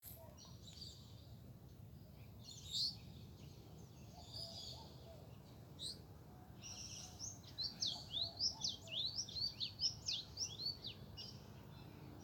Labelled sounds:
Rufous-banded Honeyeater (Conopophila albogularis)
- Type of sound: begging call, song
- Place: Nightcliff, Darwin Municipality, Northern Territory, Australia
- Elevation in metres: 10
- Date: 2021-12-11 07:36